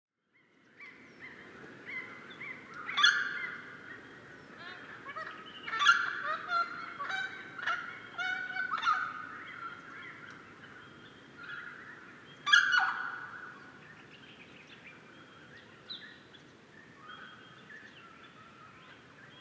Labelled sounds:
Noisy Friarbird (Philemon corniculatus)
- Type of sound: call, song
- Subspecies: monachus
- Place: Gilgai Wetland, Pilliga, New South Wales, Australia
- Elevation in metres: 220
- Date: 2020-06-27 16:00